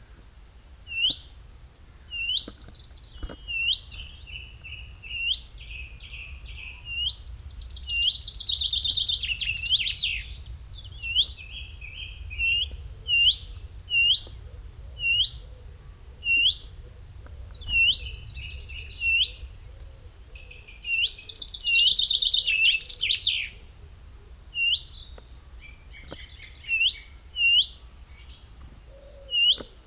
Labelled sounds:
Willow Warbler (Phylloscopus trochilus)